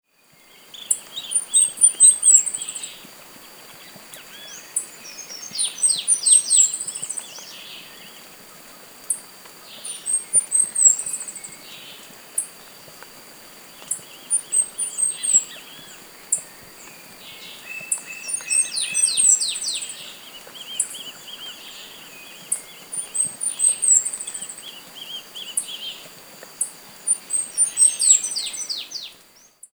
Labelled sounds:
Sao Francisco Sparrow (Arremon franciscanus)
- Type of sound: canto
- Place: Brejinho das Ametistas, Caetite-BA, Bahia, Brazil
- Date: 2017-12-13 07:20
- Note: habitat:Caatinga - Mata Ciliar; recorder:Sony PCM-M10; microphone:Sennheiser ME-066; volume setting:7.; weather:Nublado